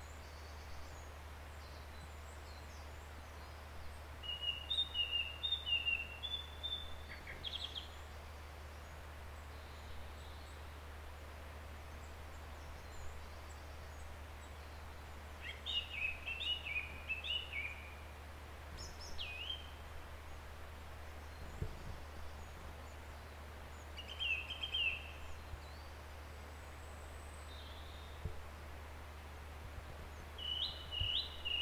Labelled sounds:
Song Thrush (Turdus philomelos)
- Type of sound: subsong